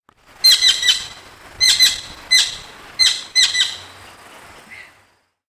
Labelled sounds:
Woodland Kingfisher (Halcyon senegalensis)
- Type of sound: alarm call
- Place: Ngamiland South District, North West, Botswana
- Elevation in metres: 950
- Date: 2014-02-10 12:58